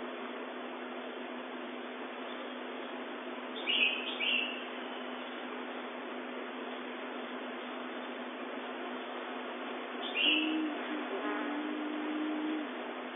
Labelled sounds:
Pink Pigeon (Nesoenas mayeri)
- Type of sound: song